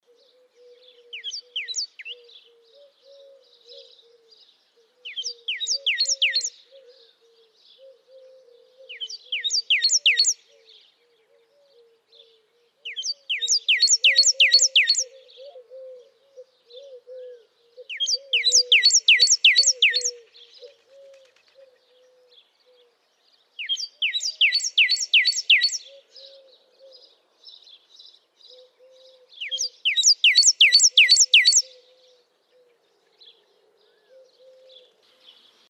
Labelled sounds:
Northern Cardinal (Cardinalis cardinalis)
- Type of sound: song
- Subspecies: superbus
- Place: Rodeo, Hidalgo County, New Mexico, United States
- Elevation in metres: 1200
- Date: 2015-05-30 07:36
- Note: singing from a pecan tree